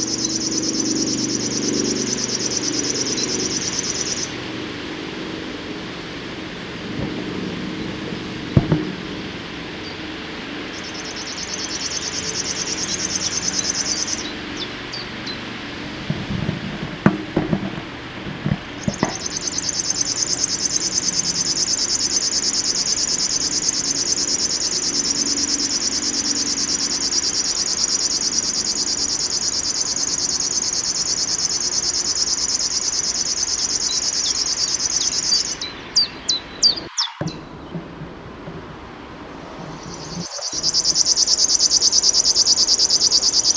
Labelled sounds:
River Warbler (Locustella fluviatilis)
- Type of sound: song